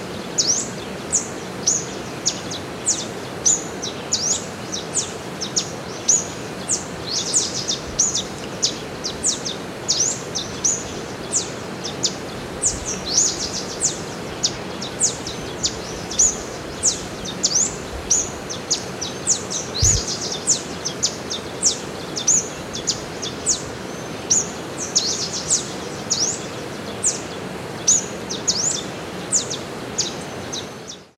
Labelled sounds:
Rusty-browed Warbling Finch (Microspingus erythrophrys)
- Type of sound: song